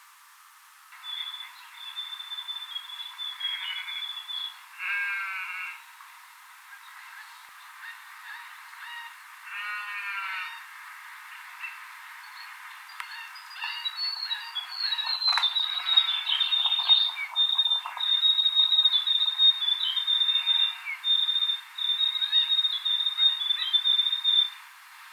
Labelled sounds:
Grey Gerygone (Gerygone igata)
- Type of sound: song
- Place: Moeraki Turn Off (near Hillgrove), Waitaki District, Otago, New Zealand
- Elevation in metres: 20
- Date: 2018-12-07 11:00